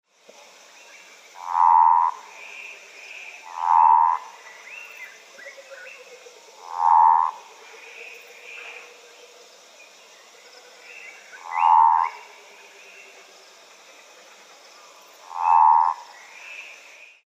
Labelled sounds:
Tropical Boubou (Laniarius major)
- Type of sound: call, duet
- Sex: female, male
- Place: Sanje, Morogoro, Tanzania
- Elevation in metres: 320
- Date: 2011-10-27 06:38
- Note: The other individual is responding faintly in the background. Habitat: fields and gardens bordering evergreen tropical forest